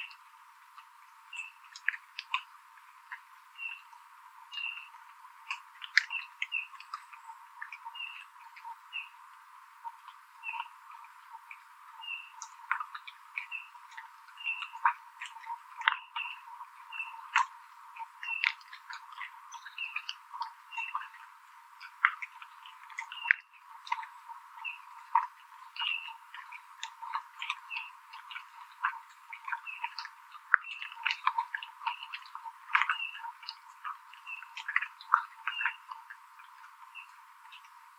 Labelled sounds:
Eurasian Bullfinch (Pyrrhula pyrrhula)
- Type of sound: call